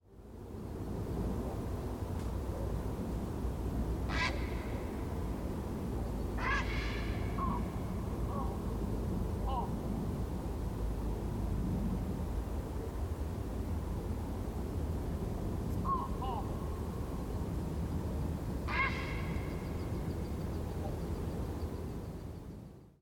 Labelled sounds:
Eurasian Bittern (Botaurus stellaris)
- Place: Gmina Goczałkowice-Zdrój (near Chybie), Cieszyn County, Silesian Voivodeship, Poland
- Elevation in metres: 260
- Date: 2021-11-11 21:30
- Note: Botaurus stellaris 3 os